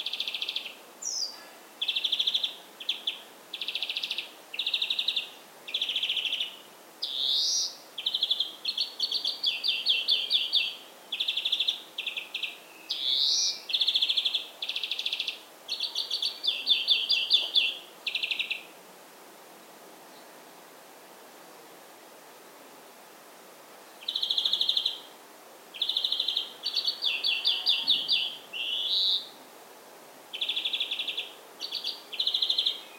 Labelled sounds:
European Greenfinch (Chloris chloris)
- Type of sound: song